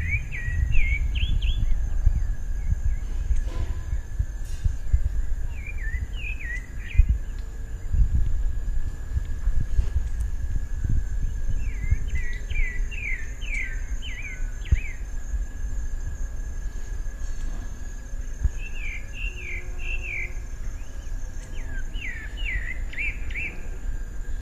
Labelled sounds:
Pale-breasted Thrush (Turdus leucomelas)
- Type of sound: song